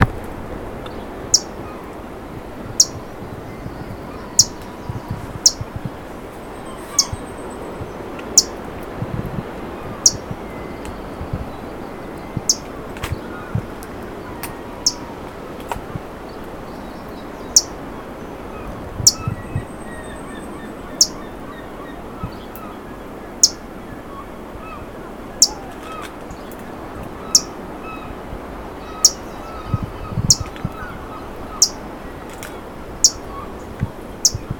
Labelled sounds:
Blackpoll Warbler (Setophaga striata)
- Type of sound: alarm call
- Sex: male
- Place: Bon Portage Island (near Shag Harbour), Shelburne County, Nova Scotia, Canada
- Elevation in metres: 0
- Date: 2016-06-23 07:18
- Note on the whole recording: Recorded on Bon Portage Island. Chipping adult Zoom H2n